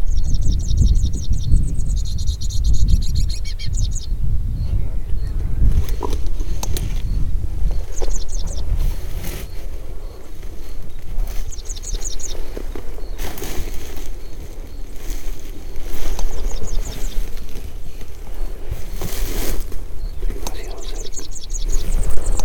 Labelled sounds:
Greater Yellow Finch (Sicalis auriventris)
- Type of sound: song